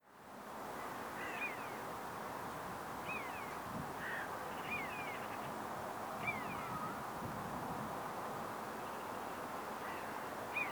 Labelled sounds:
Common Buzzard (Buteo buteo)
- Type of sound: flight call
- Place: Monument A Georges Brugmann (near Jette), Bruxelles, Belgium
- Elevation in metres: 40
- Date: 2020-09-13 11:01